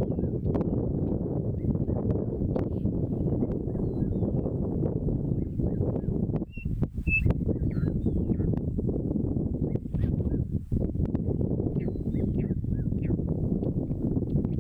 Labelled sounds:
Chinspot Batis (Batis molitor)
- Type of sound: call